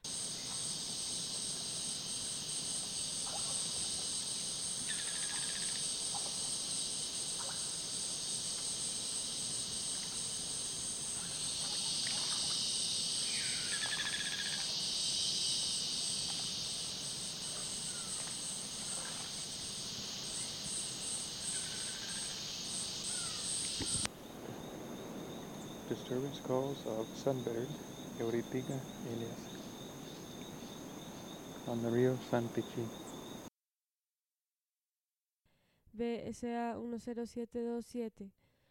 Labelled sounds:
Sunbittern (Eurypyga helias)
- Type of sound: call
- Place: Chocó, Bahía Solano, PNN Ensenada de Utría, a ridge above Morro negro, Colombia
- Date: 1991-02-07